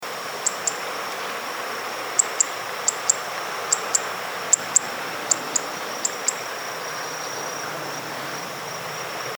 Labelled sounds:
Zitting Cisticola (Cisticola juncidis)
- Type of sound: flight call, song
- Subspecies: tinnabulans
- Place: Cape Nanhui, China
- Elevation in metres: 0
- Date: 2019-05-15 08:20